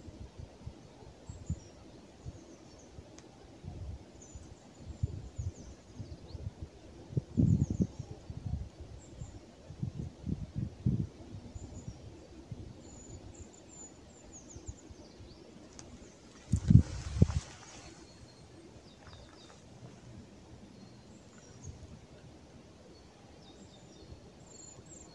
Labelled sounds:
Eurasian Treecreeper (Certhia familiaris)